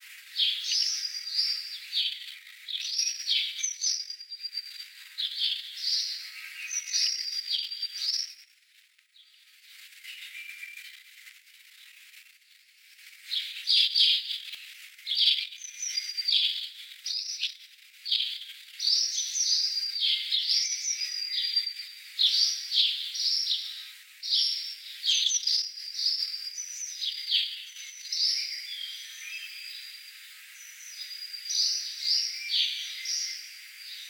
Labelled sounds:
House Sparrow (Passer domesticus)
- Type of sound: call, song
- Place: Augsburg, Vogelmauer 13, Germany
- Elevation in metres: 480
- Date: 2015-04-17
- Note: neighbourhoods garden side of my home